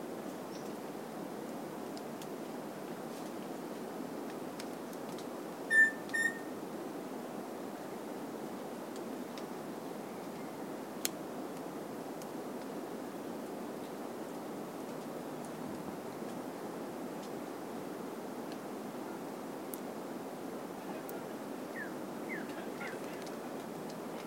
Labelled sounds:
Rufous-breasted Antthrush (Formicarius rufipectus)
- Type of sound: song